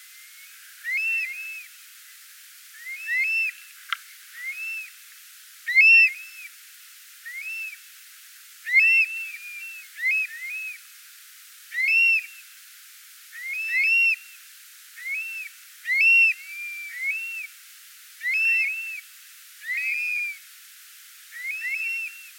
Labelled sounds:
Eurasian Stone-curlew (Burhinus oedicnemus)
- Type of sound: call
- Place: Campo de Belchite (near Vinaceite), Teruel, Aragón, Spain
- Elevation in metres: 240
- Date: 2015-03-08 02:00